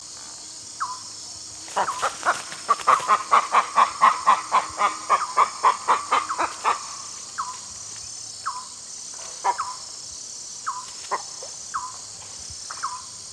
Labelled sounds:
Boat-billed Heron (Cochlearius cochlearius)
- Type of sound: call
- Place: Pantanal, Pixaim area, Mato Grosso, Brazil
- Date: 2005-07-30 18:00
- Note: ID certainty 100%. (Archiv. tape 378 side B track 6 seq. A)